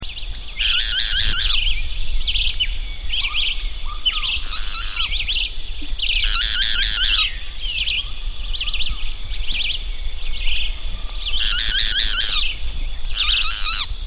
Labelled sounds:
Boat-billed Flycatcher (Megarynchus pitangua)
- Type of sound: song
- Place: Intervales State Park, Guapiara, São Paulo State, Brazil
- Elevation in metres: 800